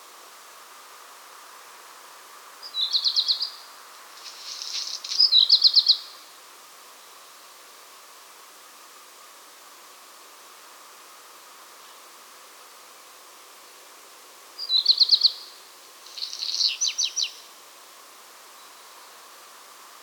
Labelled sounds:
Black Redstart (Phoenicurus ochruros)
- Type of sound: song
- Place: Premià de Mar, Spain
- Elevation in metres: 0
- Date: 2022-05-30 04:00